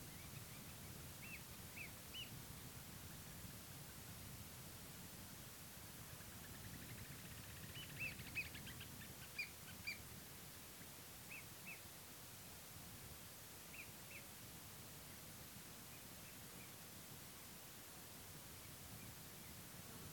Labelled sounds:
Pied Oystercatcher (Haematopus longirostris)
- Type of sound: duet
- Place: Point Wilson, Greater Geelong City, Victoria, Australia
- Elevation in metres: 0
- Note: Two birds calling, possibly a display